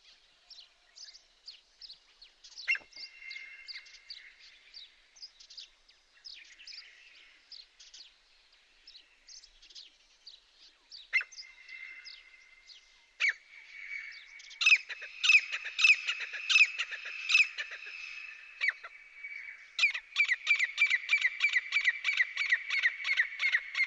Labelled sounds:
Grey Francolin (Ortygornis pondicerianus)
- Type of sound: song